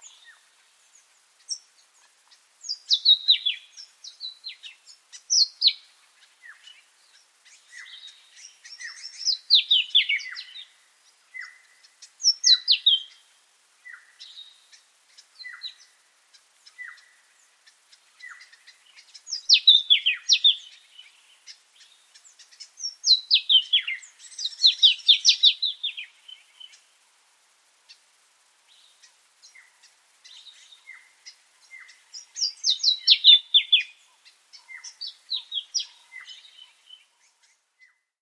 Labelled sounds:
Grey Sunbird (Cyanomitra veroxii)
- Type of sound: song